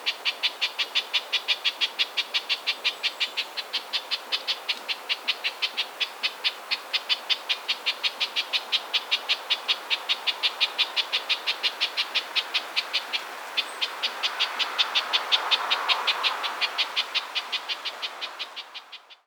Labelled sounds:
Garden Warbler (Sylvia borin)
- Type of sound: alarm call